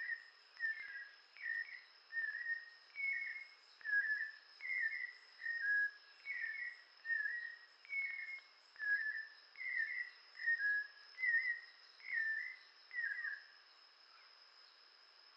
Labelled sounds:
White-necked Thrush (Turdus albicollis)
- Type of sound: song